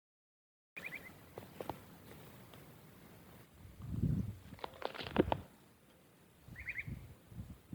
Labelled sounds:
Upland Sandpiper (Bartramia longicauda)
- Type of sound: call
- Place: Lower Rio Grande Valley NWR--La Sal del Rey--Brush Line Rd., Hidalgo County, TX, United States
- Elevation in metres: 20
- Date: 2017-08-08 20:00
- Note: A very fast 3-note call. I am not sure that this is a bird call. There was inaction between at least two in this recording. The recording was in South Texas brush country a short time after sunset. There is a nearby salt lake. No other people were in the area, so there is no chance that the recording contains playback. Gulls and other shorebirds are possible in this area. The presence of Ferruginous Pygmy-Owls drew me to this location